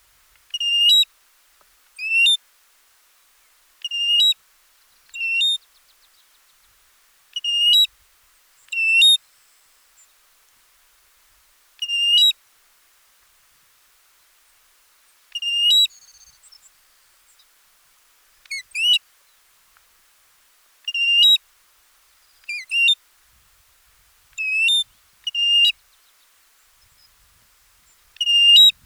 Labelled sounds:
American Golden Plover (Pluvialis dominica)
- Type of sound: call